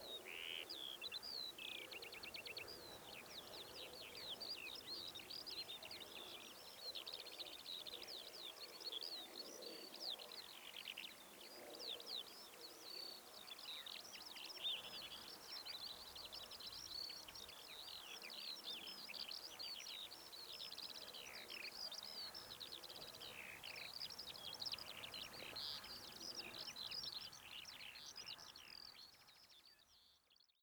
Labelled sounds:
Eurasian Skylark (Alauda arvensis)
- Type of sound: song